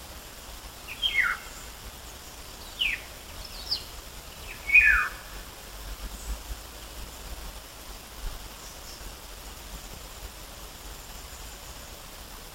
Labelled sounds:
Eurasian Golden Oriole (Oriolus oriolus)